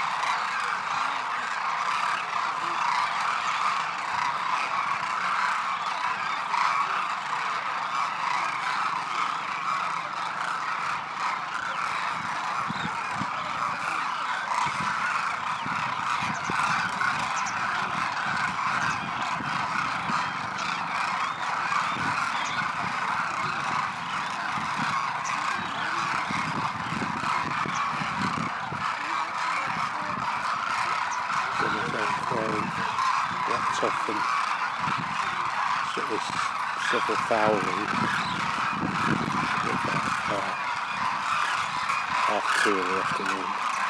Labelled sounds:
Demoiselle Crane (Grus virgo)
- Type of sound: call